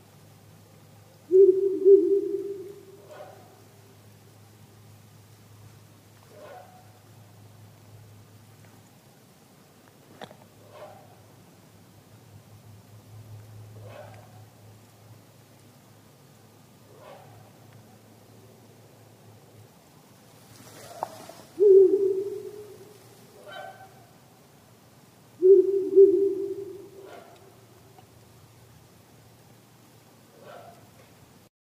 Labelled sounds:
Ural Owl (Strix uralensis)
- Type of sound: song